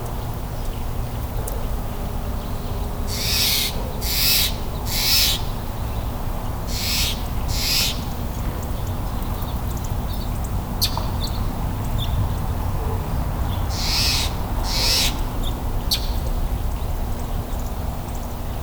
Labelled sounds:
Steller's Jay (Cyanocitta stelleri)
- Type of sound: call
- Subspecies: macrolopha
- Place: Skyline Belair Estates, Pima County, Arizona, United States
- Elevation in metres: 850
- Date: 2021-11-11 08:30
- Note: Numerous STJAs at lower than normal elevation this autumn. Casual recording on a smartphone when I heard them calling from a pine tree. Recording is of one of three in the area. The BBIH was mobbing the jay and the NOMO and HOFI seemed to be joining in. Normalized to -4 dB. with WaveEditor app